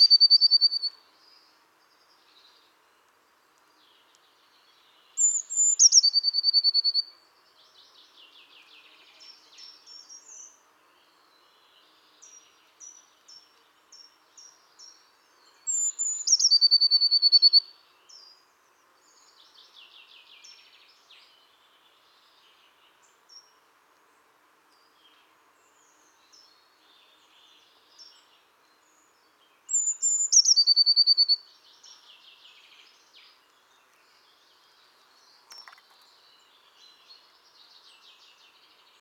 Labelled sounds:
Eurasian Blue Tit (Cyanistes caeruleus)
- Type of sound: song